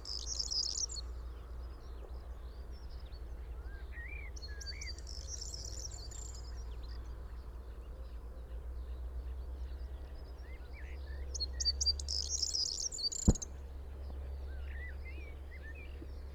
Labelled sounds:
Corn Bunting (Emberiza calandra)
- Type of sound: song